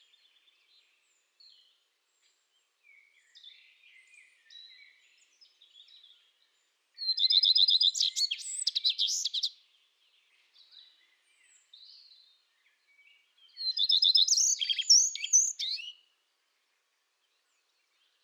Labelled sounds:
Common Redstart (Phoenicurus phoenicurus)
- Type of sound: song